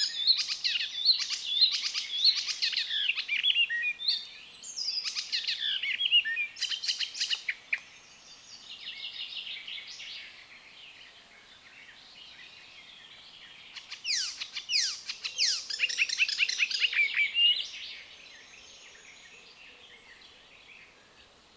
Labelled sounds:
Icterine Warbler (Hippolais icterina)
- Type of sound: song